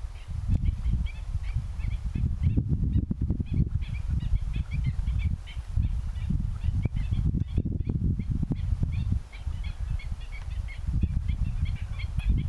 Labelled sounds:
Black-winged Stilt (Himantopus himantopus)
- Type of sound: call